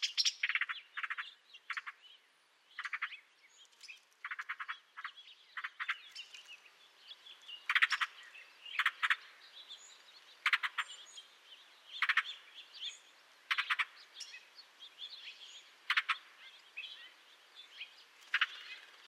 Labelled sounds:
Curve-billed Thrasher (Toxostoma curvirostre)